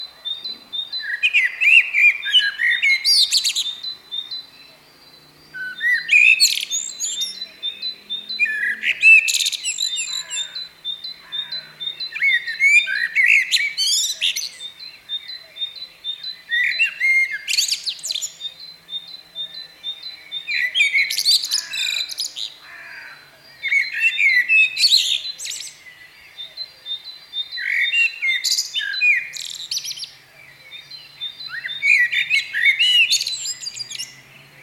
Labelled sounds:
Common Blackbird (Turdus merula)
- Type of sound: song
- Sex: male
- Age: adult
- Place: Rodersdorf Heuschlugge, Switzerland
- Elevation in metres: 380
- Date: 2023-05-26 05:10